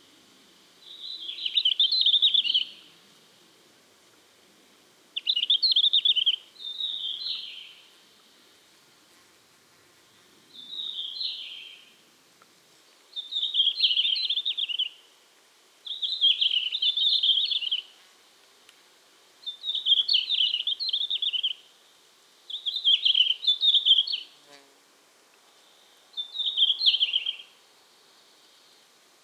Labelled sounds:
Red-flanked Bluetail (Tarsiger cyanurus)
- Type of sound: song